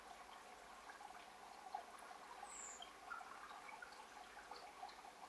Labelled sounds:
Redwing (Turdus iliacus)
- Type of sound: nocturnal flight call
- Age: adult
- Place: Jarrow, County Durham, Great Britain, United Kingdom
- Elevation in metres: 30
- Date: 2020-04-30 23:48